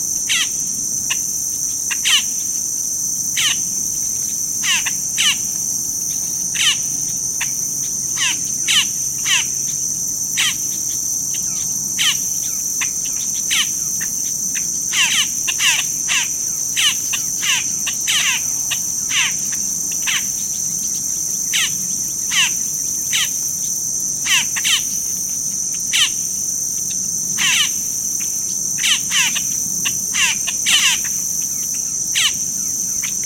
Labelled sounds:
Boat-tailed Grackle (Quiscalus major)
- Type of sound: call
- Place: Mouth of the Tchefuncte River, St. Tammany Parish, Louisiana, United States
- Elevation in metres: 0
- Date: 2016-08-07 07:00